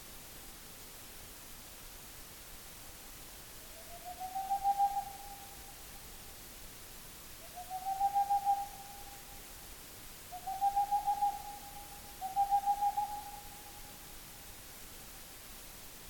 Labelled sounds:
Boreal Owl (Aegolius funereus)
- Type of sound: song